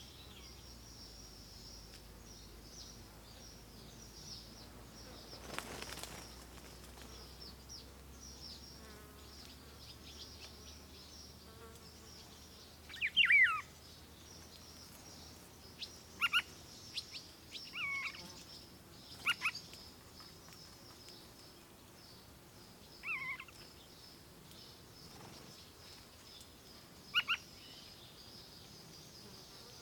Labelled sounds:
Eurasian Golden Oriole (Oriolus oriolus)